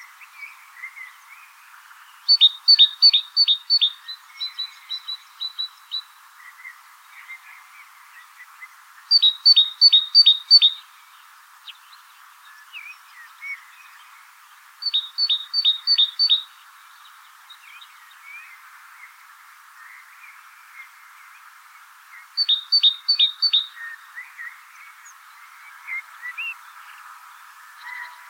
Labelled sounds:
Great Tit (Parus major)
- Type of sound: song